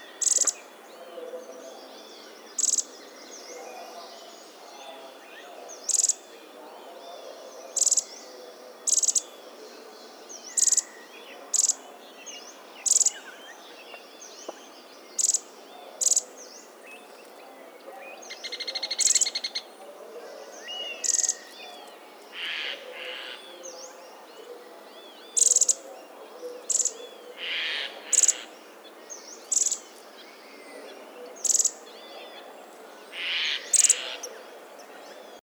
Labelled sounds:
Chestnut-vented Nuthatch (Sitta nagaensis)
- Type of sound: call